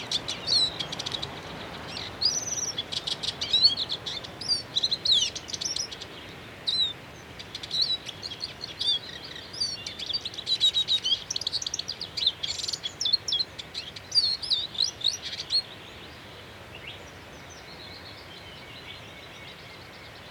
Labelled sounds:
Eurasian Siskin (Spinus spinus)
- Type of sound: song